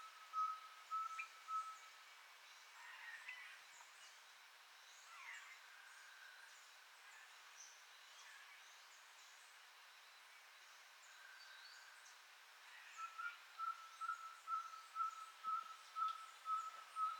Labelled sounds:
Subtropical Pygmy Owl (Glaucidium parkeri)
- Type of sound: song